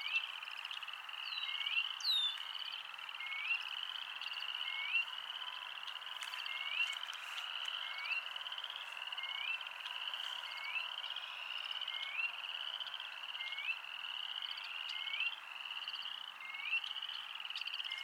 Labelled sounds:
Sora (Porzana carolina)
- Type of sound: song